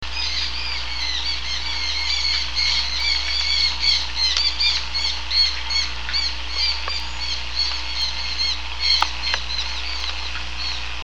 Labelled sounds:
Jandaya Parakeet (Aratinga jandaya)
- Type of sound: flight call
- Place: Praia do Gamela, Sirinhaém, Pernambuco, Brazil
- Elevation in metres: 0
- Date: 2006-07-23 8:26